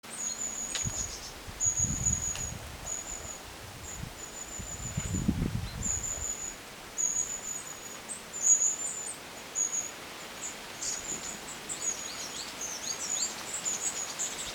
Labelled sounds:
Long-tailed Tit (Aegithalos caudatus)
- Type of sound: call
- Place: Kharabalinskiy rayon, Astrakhanskaya oblast', Russian Federation
- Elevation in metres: -20
- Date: 2016-10-15 06:30